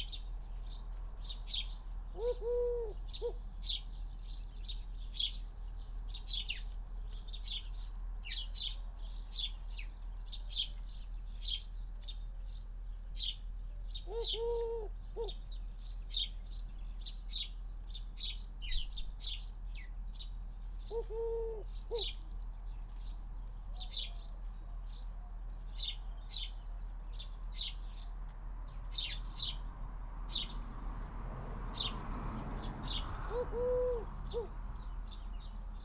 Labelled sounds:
Eurasian Collared Dove (Streptopelia decaocto)